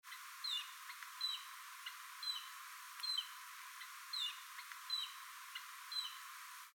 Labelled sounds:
Chilean Flicker (Colaptes pitius)
- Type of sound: call
- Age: adult
- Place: Parque Natural Quebrada de Macul (near Penalolen), Santiago, Región Metropolitana, Chile
- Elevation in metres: 900
- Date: 2019-09-19 15:00